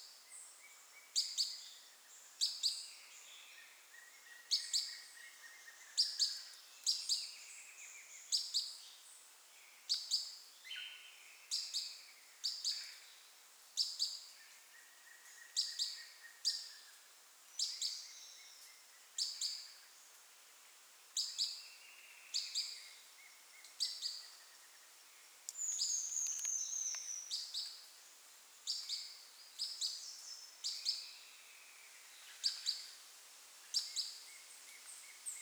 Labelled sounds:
Scaled Antbird (Drymophila squamata)
- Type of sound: call